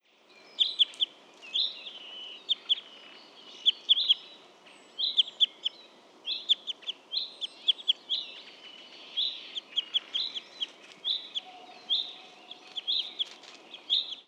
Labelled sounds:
Parrot Crossbill (Loxia pytyopsittacus)
- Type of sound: flight call
- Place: Degersjön, Umeå Municipality, Västerbottens län, Sweden
- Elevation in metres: 50
- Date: 2022-04-24 18:00